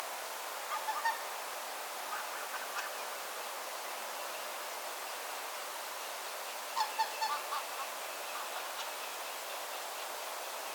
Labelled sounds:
Whooper Swan (Cygnus cygnus)
- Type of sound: nocturnal flight call
- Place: Bremerhaven, Bremen, Germany
- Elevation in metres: 10
- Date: 2020-11-08 04:00